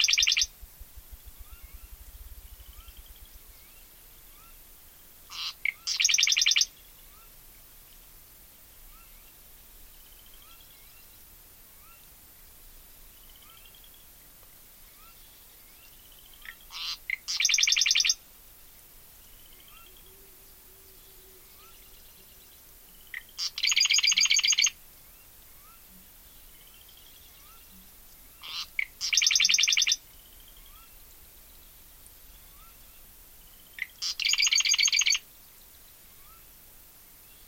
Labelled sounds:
Marsh Wren (Cistothorus palustris)
- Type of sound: song